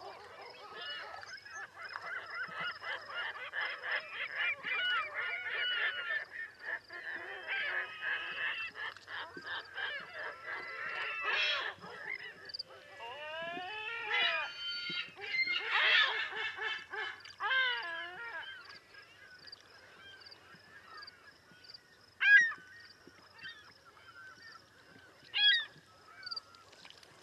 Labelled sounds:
California Gull (Larus californicus)
- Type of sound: call